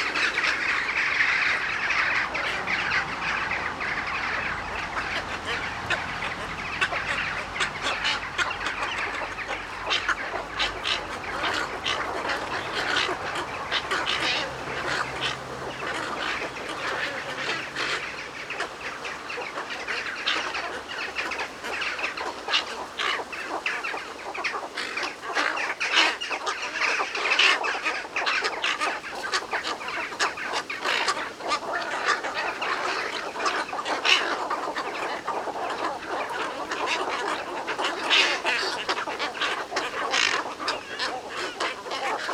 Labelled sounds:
Western Cattle Egret (Bubulcus ibis)